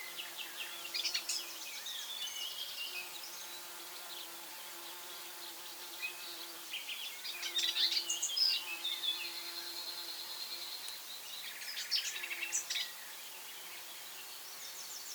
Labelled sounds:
Eastern Subalpine Warbler (Curruca cantillans)
- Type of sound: subsong